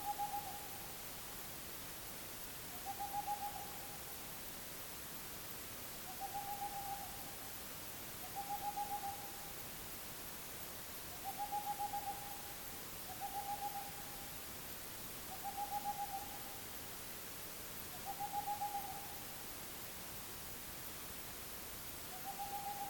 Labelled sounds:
Boreal Owl (Aegolius funereus)
- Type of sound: song